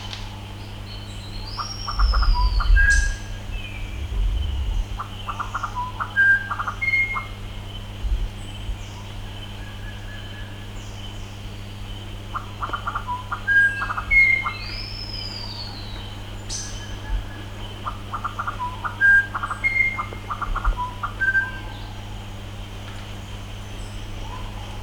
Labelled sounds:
Song Wren (Cyphorhinus phaeocephalus)
- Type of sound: song